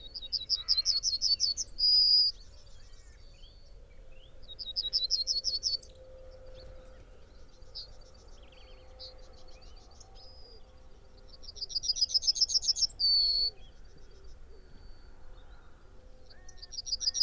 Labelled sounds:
Yellowhammer (Emberiza citrinella)
- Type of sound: song